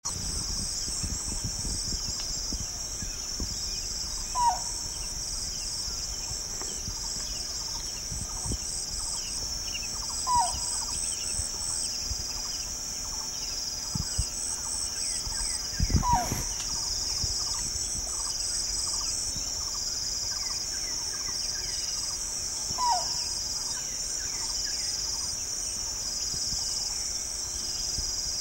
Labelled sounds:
Green-billed Malkoha (Phaenicophaeus tristis)
- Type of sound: song
- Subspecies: tristis
- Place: Dibru Saikhowa National Park, Assam, India
- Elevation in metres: 120
- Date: 2013-03-28 08:30